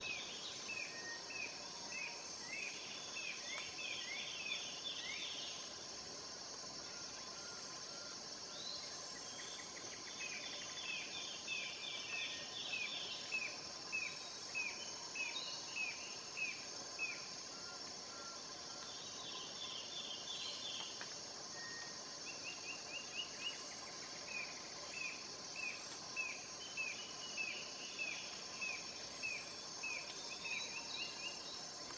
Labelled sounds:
Yellow-throated Antwren (Myrmotherula ambigua)
- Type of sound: song
- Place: Caño el guamo, Cartagena del Chairá, Caquetá, Colombia
- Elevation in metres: 190
- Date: 2018-04-07 01:00